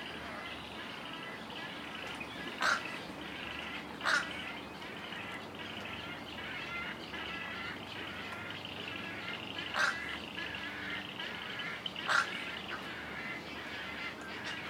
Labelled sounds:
Fish Crow (Corvus ossifragus)
- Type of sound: call